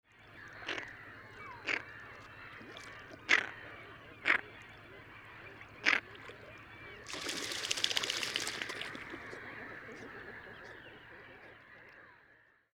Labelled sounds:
Red-breasted Merganser (Mergus serrator)
- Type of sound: call
- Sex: female
- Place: Hammarsudden, Brevik, Västergötland, Sweden
- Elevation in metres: 100
- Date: 2018-06-27 16:49